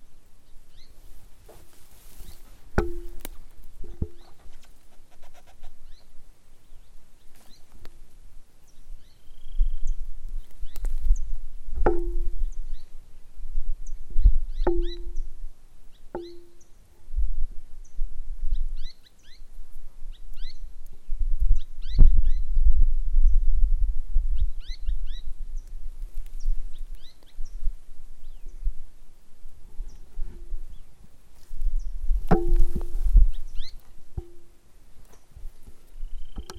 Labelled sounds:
Azara's Spinetail (Synallaxis azarae)
- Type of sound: call